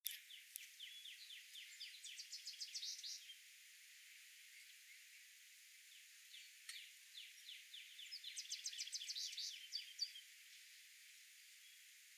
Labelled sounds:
American Goldfinch (Spinus tristis)
- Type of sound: song
- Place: Clinton, Anderson County, Tennessee, United States
- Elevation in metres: 260
- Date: 2018-07-25 09:00